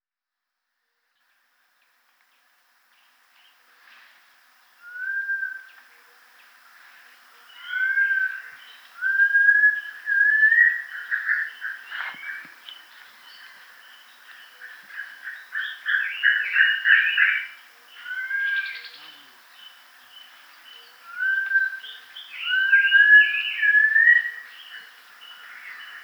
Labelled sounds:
Finsch's Rufous Thrush (Stizorhina finschi)
- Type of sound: song
- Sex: male
- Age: adult
- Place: Gola Rainforest NP, Sierra Leone
- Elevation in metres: 280
- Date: 2023-02-03 17:50